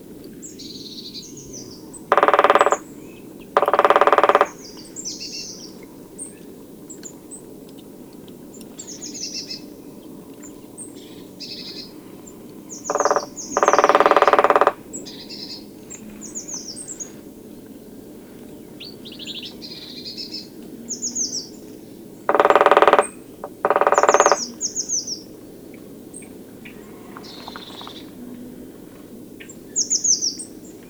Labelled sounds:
Lesser Spotted Woodpecker (Dryobates minor)
- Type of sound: drumming